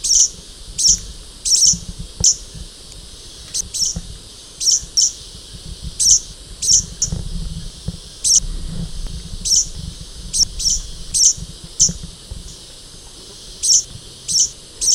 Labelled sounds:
Long-billed Hermit (Phaethornis longirostris)
- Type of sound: song